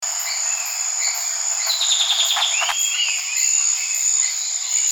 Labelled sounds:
Spix's Woodcreeper (Xiphorhynchus spixii)
- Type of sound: song
- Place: Pacajá, Pacajá, Pará, Brazil
- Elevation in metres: 110
- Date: 2015-01-28 08:00